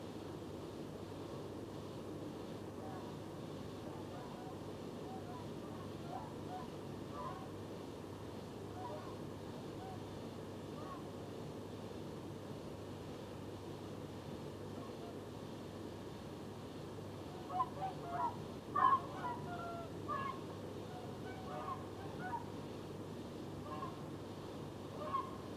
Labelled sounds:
Whooper Swan (Cygnus cygnus)
- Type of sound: call, flight call, nocturnal flight call
- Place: Great Britain (near Scopwick), Lincolnshire, England, United Kingdom
- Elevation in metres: 20
- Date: 2020-11-22 22:32